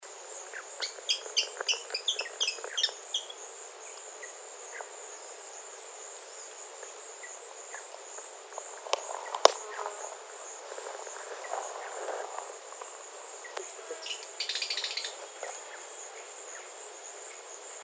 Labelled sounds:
Black Manakin (Xenopipo atronitens)
- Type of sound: song?
- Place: Pousada Rio Azul, PA, Brazil
- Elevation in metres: 230
- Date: 2007-07-30 10:40
- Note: scored for the first set of calls